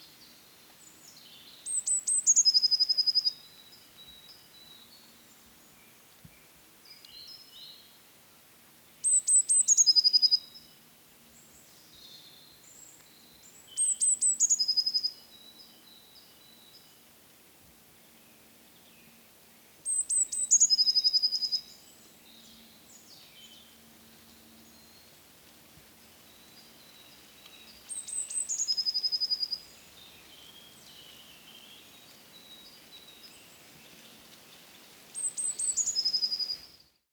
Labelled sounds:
Eurasian Blue Tit (Cyanistes caeruleus)
- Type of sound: song